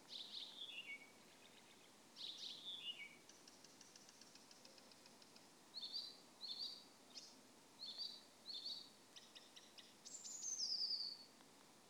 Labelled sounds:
Blyth's Reed Warbler (Acrocephalus dumetorum)
- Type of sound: song